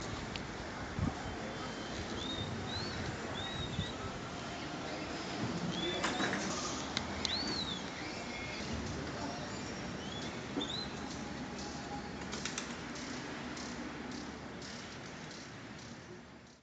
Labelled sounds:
Eastern Wood Pewee (Contopus virens)
- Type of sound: song
- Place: Bogotá, Bogotá, Colombia
- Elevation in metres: 2500
- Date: 2016-04-05 07:30